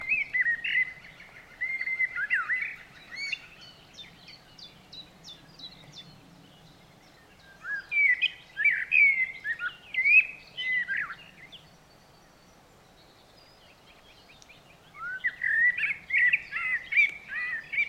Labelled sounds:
Common Blackbird (Turdus merula)
- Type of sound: song
- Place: Vouillé, Vienne, Nouvelle-Aquitaine, France
- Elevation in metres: 140
- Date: 2018-05-06 18:00
- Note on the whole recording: Mixed forest / regenerating plot